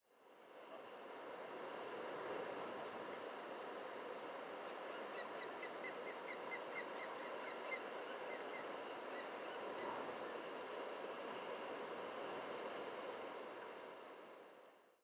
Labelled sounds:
Western Osprey (Pandion haliaetus)
- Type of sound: call, flight call
- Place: Landsort, Nynäshamn Municipality, Stockholms län, Sweden
- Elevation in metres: 10
- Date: 2023-09-17 06:30
- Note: Call from passage migrant